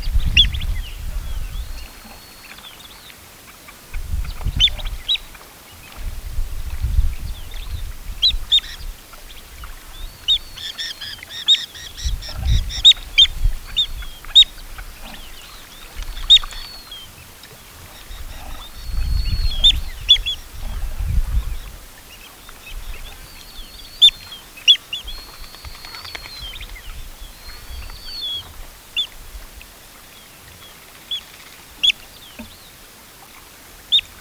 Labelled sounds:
American Avocet (Recurvirostra americana)
- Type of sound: call